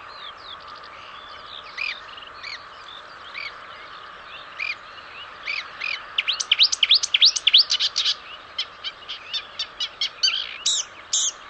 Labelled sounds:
Marsh Warbler (Acrocephalus palustris)
- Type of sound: song